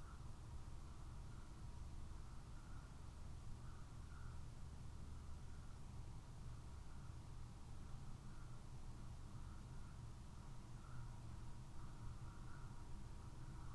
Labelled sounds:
Tawny Owl (Strix aluco)
- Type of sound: call